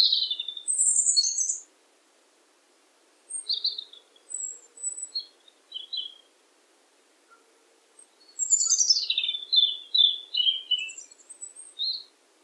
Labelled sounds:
European Robin (Erithacus rubecula)
- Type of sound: song